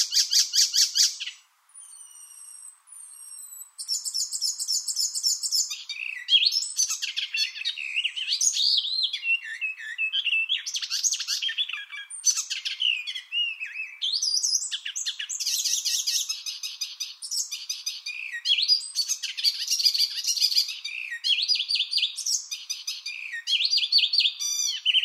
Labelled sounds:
Icterine Warbler (Hippolais icterina)
- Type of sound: song